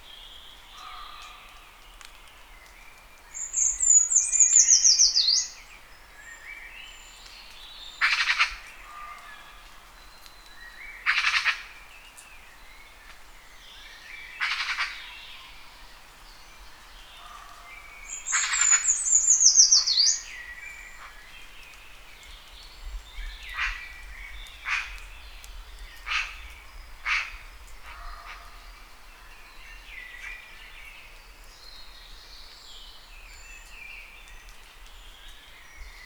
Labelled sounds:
Eurasian Treecreeper (Certhia familiaris)